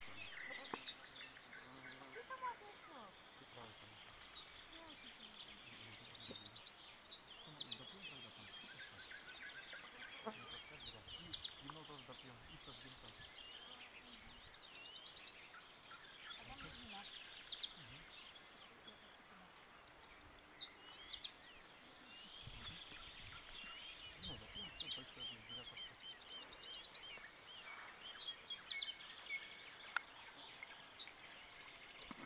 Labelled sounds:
Common Reed Bunting (Emberiza schoeniclus)
- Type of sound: song
- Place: Poretskiy rayon, Chuvashia, Russian Federation
- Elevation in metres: 80
- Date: 2013-06-09 08:00